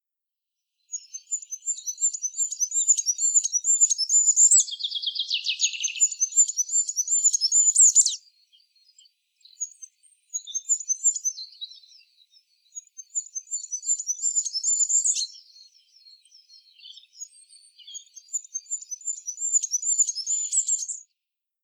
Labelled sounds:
Goldcrest (Regulus regulus)
- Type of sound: song
- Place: Essen, Düsseldorf, Nordrhein-Westfalen, Germany
- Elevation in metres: 60
- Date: 2017-04-10 11:30